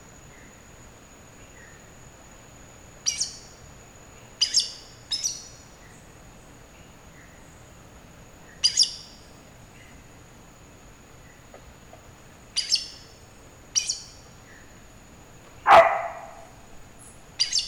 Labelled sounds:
Pale-mandibled Aracari (Pteroglossus erythropygius)
- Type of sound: call